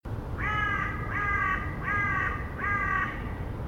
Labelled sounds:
Carrion Crow (Corvus corone)
- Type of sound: call
- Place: Châlons-en-Champagne, Marne, Grand Est, France
- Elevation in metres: 80
- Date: 2018-10-02 07:00